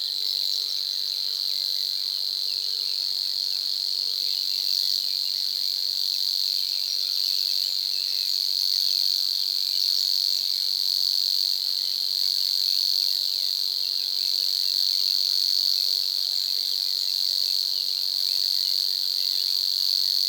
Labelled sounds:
Savi's Warbler (Locustella luscinioides)